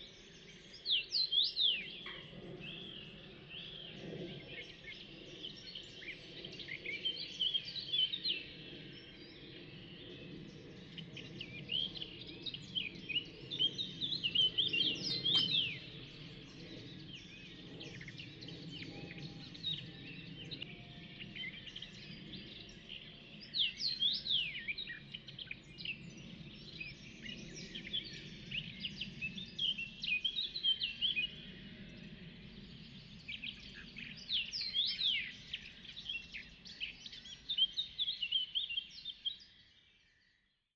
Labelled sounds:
Common Rosefinch (Carpodacus erythrinus)
- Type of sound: song